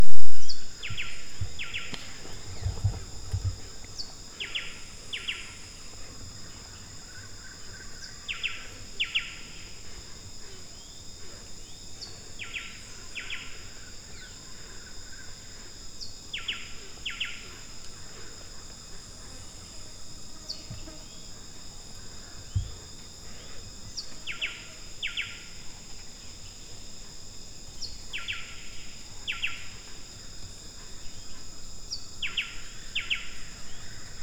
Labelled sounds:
Buff-breasted Wren (Cantorchilus leucotis)
- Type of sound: song
- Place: CICRA, PE, Peru
- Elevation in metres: 350
- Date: 2007-10-09 09:10
- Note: track T1404. Habitat: Flood plain/Cocha side vegetation. Weather: Hot, humid. Perch height: ?m. Distance to observer: 5m. Id-ed by: Voice. Sex of main vocalizer: ?. Number vocalizing: 1